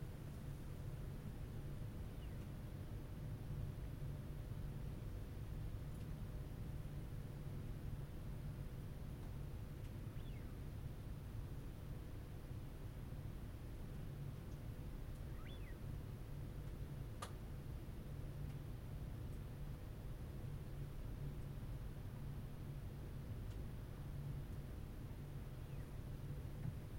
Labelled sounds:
Eurasian Wigeon (Mareca penelope)
- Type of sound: nocturnal flight call
- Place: Kleve (near Weeze), Düsseldorf, Nordrhein-Westfalen, Germany
- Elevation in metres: 30
- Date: 2021-11-22 01:33